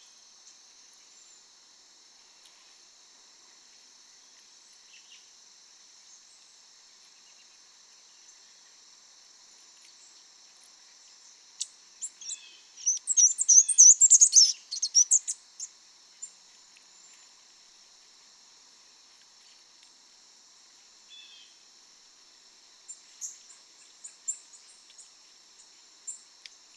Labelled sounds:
Black-and-white Warbler (Mniotilta varia)